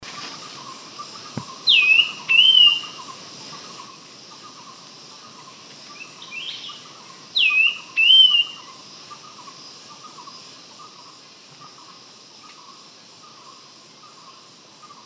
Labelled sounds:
Streaked Wren-Babbler (Gypsophila brevicaudata)
- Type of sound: call
- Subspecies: griseigularis
- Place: Bokor National Park, Kampot Province, Cambodia
- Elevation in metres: 950
- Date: 2013-03-02 11:14